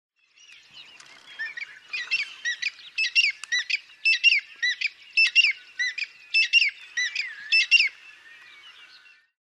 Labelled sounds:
Shelley's Francolin (Scleroptila shelleyi)
- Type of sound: song
- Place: Ladysmith area, Kwazulu-Natal, South Africa
- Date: 2014-10-27 07:00